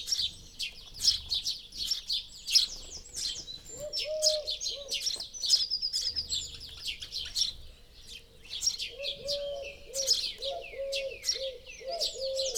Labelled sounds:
Eurasian Tree Sparrow (Passer montanus)
- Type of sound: call